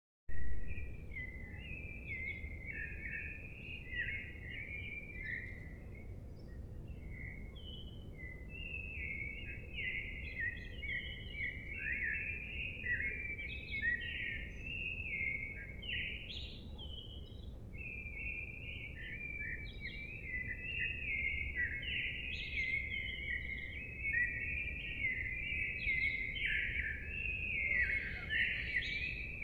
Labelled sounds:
Rufous-bellied Thrush (Turdus rufiventris)
- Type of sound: dawn song
- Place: R. Cerro Cora, 792 (near São Paulo), São Paulo, São Paulo, Brazil
- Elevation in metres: 800
- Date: 2021-10-02 03:00